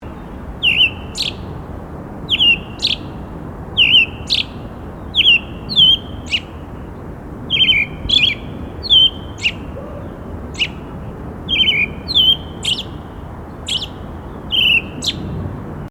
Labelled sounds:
American Robin (Turdus migratorius)
- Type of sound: song
- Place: Lomas de Bezares, Mexico City, Mexico
- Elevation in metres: 2300
- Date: 2009-04-13 20:30
- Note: singing just before night